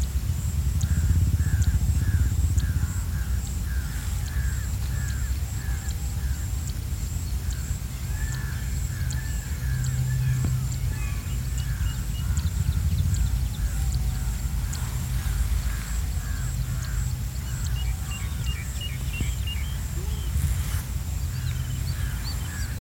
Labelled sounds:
Zitting Cisticola (Cisticola juncidis)